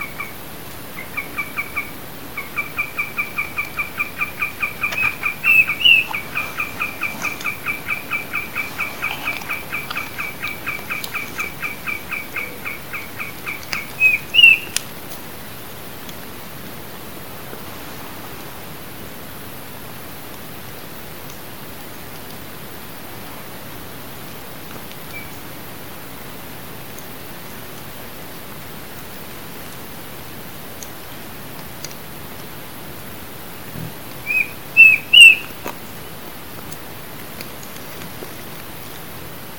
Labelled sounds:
Cundinamarca Antpitta (Grallaria kaestneri)
- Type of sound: song